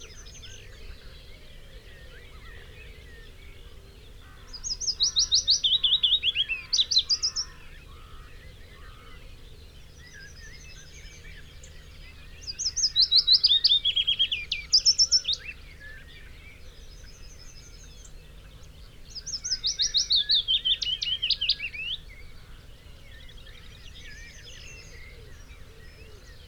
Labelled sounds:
Willow Warbler (Phylloscopus trochilus)
- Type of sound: song